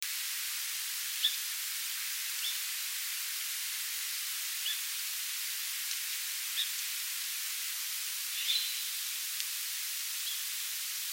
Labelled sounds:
Song Sparrow (Melospiza melodia)
- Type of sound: call
- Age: adult
- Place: Willamette Bluff, North Portland, Multnomah County, Oregon, United States
- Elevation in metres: 50
- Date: 2019-01-28 12:18